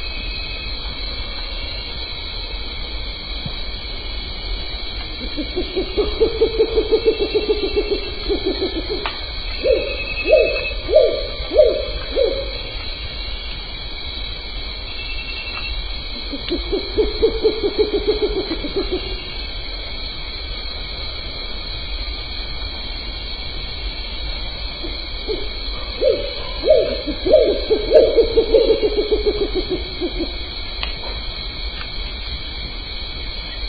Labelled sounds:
Mottled Owl (Strix virgata)